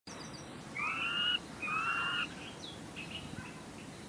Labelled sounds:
Peregrine Falcon (Falco peregrinus)
- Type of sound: call
- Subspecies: peregrinator
- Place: Mumbra Prabhag Karyalay (near Thane), Thane, Maharashtra, India
- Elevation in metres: 20
- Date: 2014-09-20 12:30
- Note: Bird was settled on on electric tower an calling continuesly